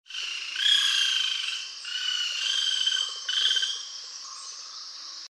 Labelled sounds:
Common Flameback (Dinopium javanense)
- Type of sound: call
- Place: Periyar Tiger Reserve--Thekkady, Idukki County, Kerala, India
- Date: 2017-04-13 9:00